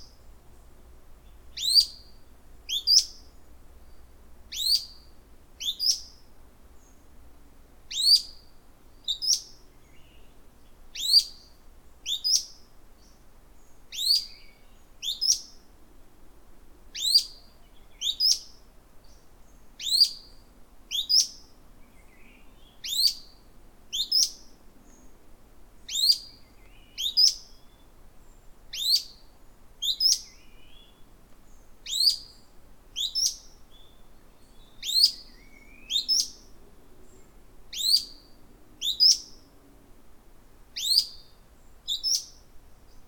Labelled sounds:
Grey-bellied Spinetail (Synallaxis cinerascens)
- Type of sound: song